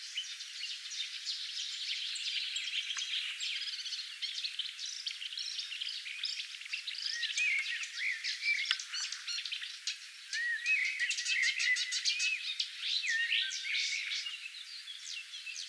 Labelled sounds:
Marsh Warbler (Acrocephalus palustris)
- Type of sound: song